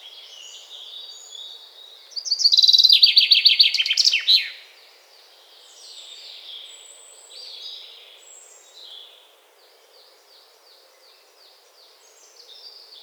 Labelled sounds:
Common Chaffinch (Fringilla coelebs)